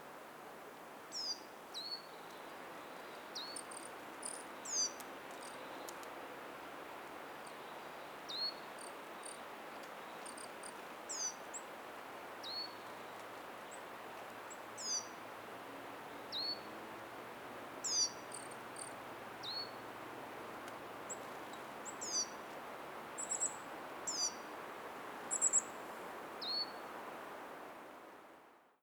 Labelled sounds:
Coal Tit (Periparus ater)
- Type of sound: call